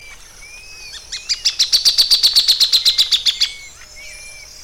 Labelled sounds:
Plain Thornbird (Phacellodomus inornatus)
- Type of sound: song
- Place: Caño Colorado, Monagas, Venezuela
- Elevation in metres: 0
- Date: 1994-03-05
- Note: ID certainty 100%. (Archiv. tape 8 side A track 34 seq. B)